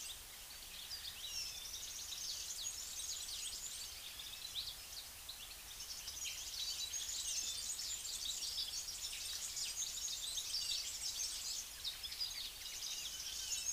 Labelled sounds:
European Serin (Serinus serinus)
- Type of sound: song
- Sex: male
- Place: arroyo algarbe, hinojos, huelva, andalucía, Spain
- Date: 2016-01-14